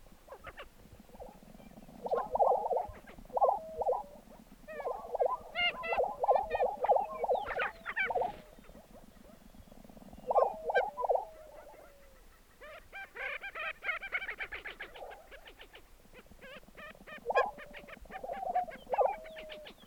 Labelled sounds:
Lesser Prairie Chicken (Tympanuchus pallidicinctus)
- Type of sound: male lekking sounds